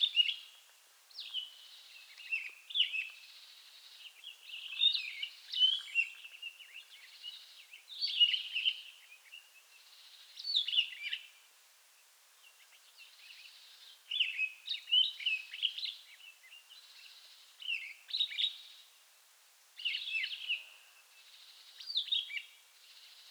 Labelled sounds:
Townsend's Solitaire (Myadestes townsendi)
- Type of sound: song